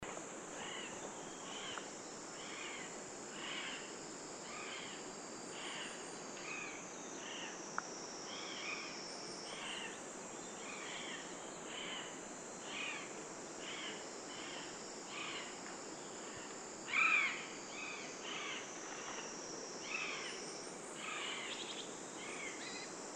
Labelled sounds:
Lidth's Jay (Garrulus lidthi)
- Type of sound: call
- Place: Amami, Kagoshima, Japan
- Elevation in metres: 90
- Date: 2003-07-19 09:20